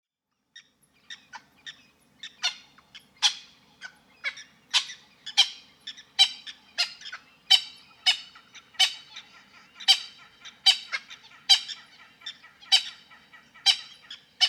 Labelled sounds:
Natal Spurfowl (Pternistis natalensis)
- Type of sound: call
- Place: Manyeleti Game Reserve, South Africa
- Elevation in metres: 360
- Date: 2023-08-30 06:30